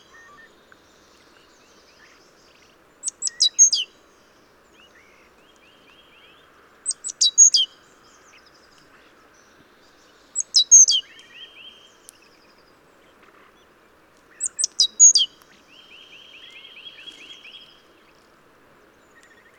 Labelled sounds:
Great Tit (Parus major)
- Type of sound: song